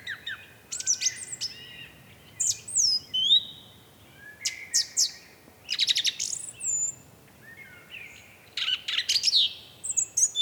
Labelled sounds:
Song Thrush (Turdus philomelos)
- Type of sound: song